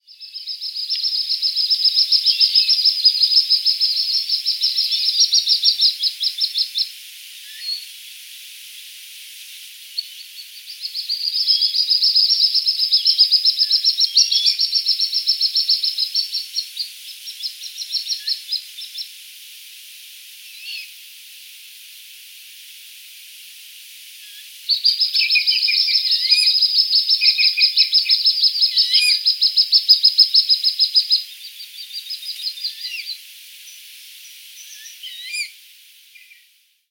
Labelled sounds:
Little Grebe (Tachybaptus ruficollis)
- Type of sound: begging call
- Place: Eriskircher Ried FN, Bodenseekreis, Friedrichshafen, Baden-Württemberg, Germany
- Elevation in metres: 400
- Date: 2016-08-21 13:30